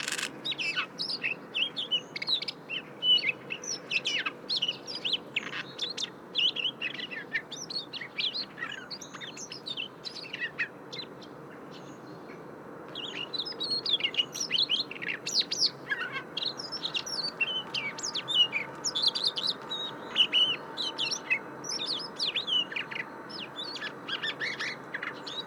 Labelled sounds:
Siberian Rubythroat (Calliope calliope)
- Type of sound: subsong